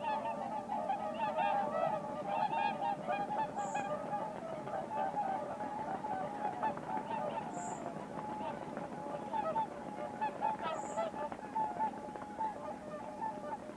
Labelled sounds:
Whooper Swan (Cygnus cygnus)